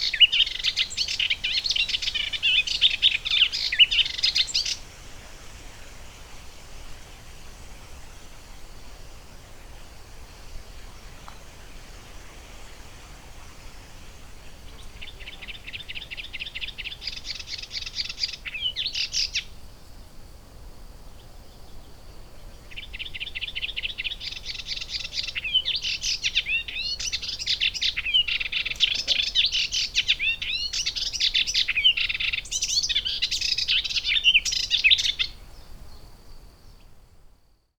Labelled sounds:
Melodious Warbler (Hippolais polyglotta)
- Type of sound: song